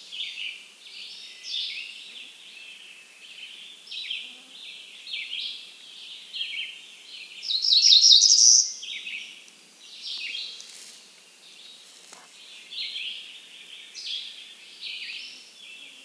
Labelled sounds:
Cerulean Warbler (Setophaga cerulea)
- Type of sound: song